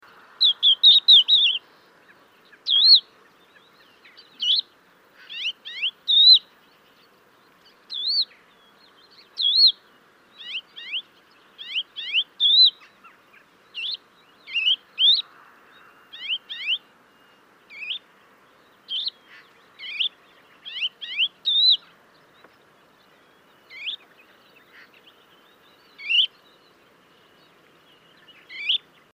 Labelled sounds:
Crested Lark (Galerida cristata)
- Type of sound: call
- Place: Alfés, el Segrià, Catalunya, Spain
- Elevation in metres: 220
- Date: 2020-07-01 08:45